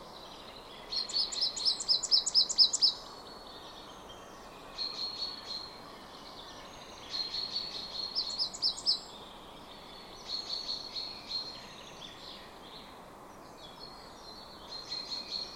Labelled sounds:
Coal Tit (Periparus ater)
- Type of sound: song